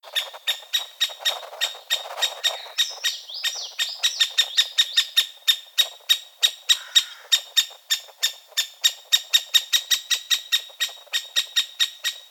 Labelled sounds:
Great Spotted Woodpecker (Dendrocopos major)
- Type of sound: alarm call
- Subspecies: japonicus
- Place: Kushiro-shi, Hokkaidō, Japan
- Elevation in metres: 20
- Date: 2018-06-12 06:30